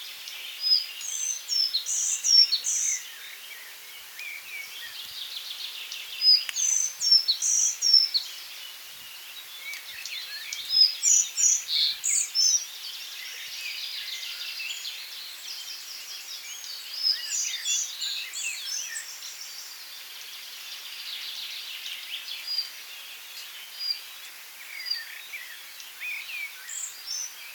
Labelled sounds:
Collared Flycatcher (Ficedula albicollis)
- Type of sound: song
- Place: Mursko Središće, Općina Mursko Središće, Međimurje County, Croatia
- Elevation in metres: 160
- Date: 2022-04-30 12:30